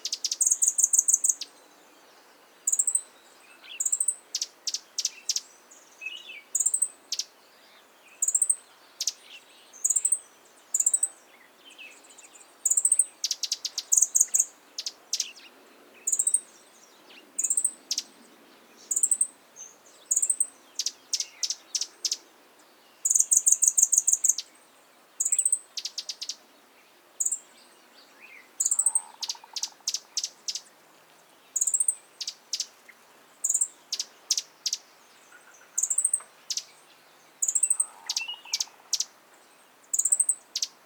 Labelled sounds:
Red Fody (Foudia madagascariensis)
- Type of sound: call